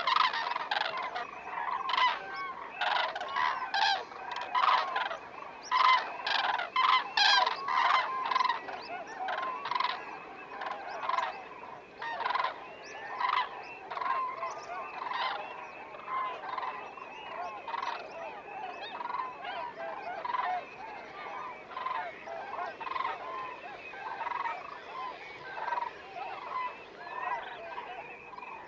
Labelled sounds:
Common Crane (Grus grus)
- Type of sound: flight call